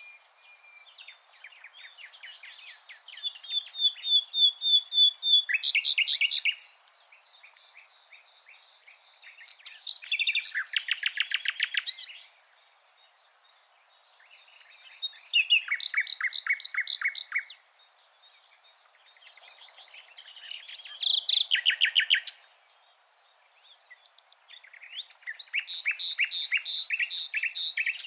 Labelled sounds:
Common Nightingale (Luscinia megarhynchos)
- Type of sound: song